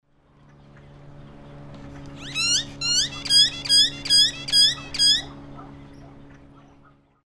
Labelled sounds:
Great-tailed Grackle (Quiscalus mexicanus)
- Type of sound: call
- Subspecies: peruvianus
- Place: El Oro: Isla Jambelí, Ecuador
- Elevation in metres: 0